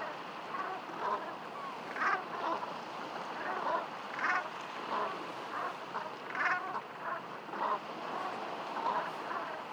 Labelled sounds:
Brant Goose (Branta bernicla)
- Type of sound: call
- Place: Observatoire ornithologique (near Hillion), Côtes-d'Armor, Bretagne, France
- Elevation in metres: 0
- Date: 2024-01-10 16:00
- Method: in the hand